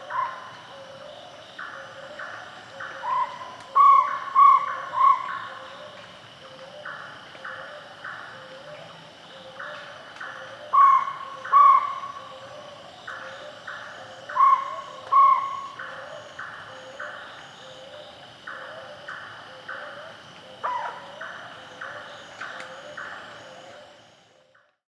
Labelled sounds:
Jungle Owlet (Glaucidium radiatum)
- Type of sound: call